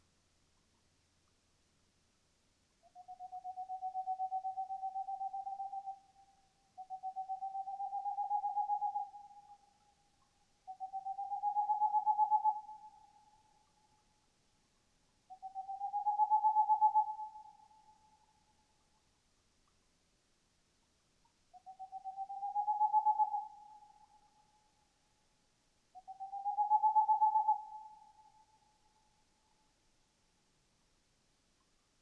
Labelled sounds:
Boreal Owl (Aegolius funereus)
- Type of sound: song
- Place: Vindeln, Vindeln Municipality, Västerbottens län, Sweden
- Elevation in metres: 170
- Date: 2019-03-01 03:00